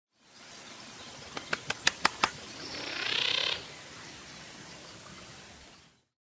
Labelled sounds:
Band-tailed Pigeon (Patagioenas fasciata)
- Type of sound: flight call, wing flaps
- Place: Mount Laguna, Agua Dulce Creek, San Diego County, California, United States
- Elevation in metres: 1700
- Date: 2021-02-19 09:47